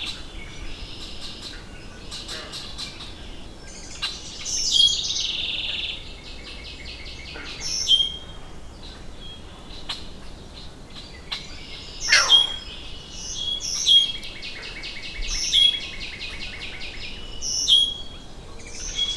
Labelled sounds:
Green Heron (Butorides virescens)
- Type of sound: song